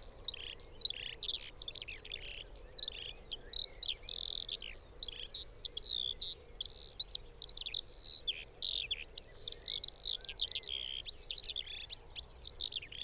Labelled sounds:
Eurasian Skylark (Alauda arvensis)
- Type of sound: song